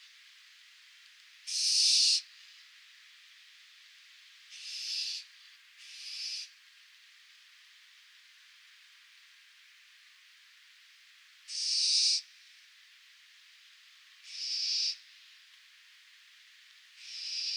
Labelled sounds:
Western Barn Owl (Tyto alba)